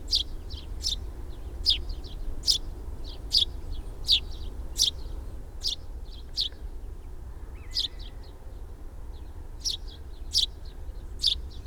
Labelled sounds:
Eurasian Tree Sparrow (Passer montanus)
- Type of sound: call